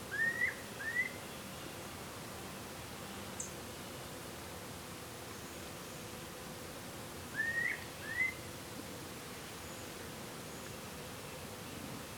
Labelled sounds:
Santa Marta Antpitta (Grallaria bangsi)
- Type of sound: song